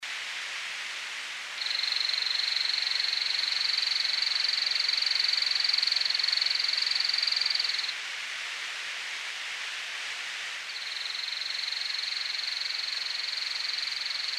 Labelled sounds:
Trilling Tapaculo (Scytalopus parvirostris)
- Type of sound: call, song
- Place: Corani, Chapare, Cochabamba, Bolivia
- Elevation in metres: 3300
- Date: 2021-02-25 15:20